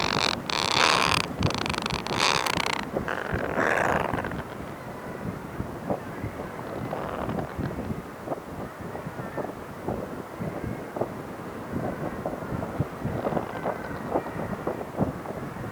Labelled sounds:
Razorbill (Alca torda)
- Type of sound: call, song
- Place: Westfjords Region, Iceland
- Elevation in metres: 140
- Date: 2018-07-19 22:00